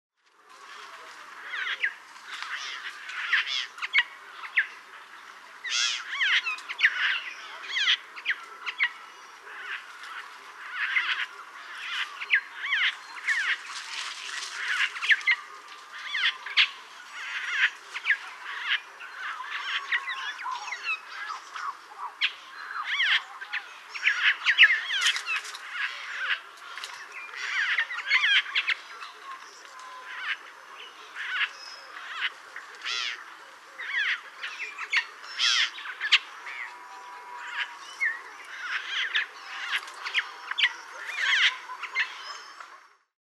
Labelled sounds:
Greater Blue-eared Starling (Lamprotornis chalybaeus)
- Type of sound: call
- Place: Negash lodge, Ethiopia
- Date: 2015-12-20 16:00